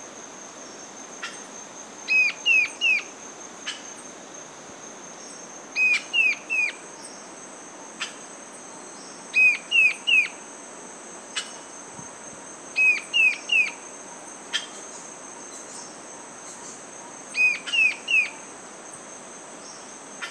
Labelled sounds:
Peruvian Warbling Antbird (Hypocnemis peruviana)
- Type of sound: call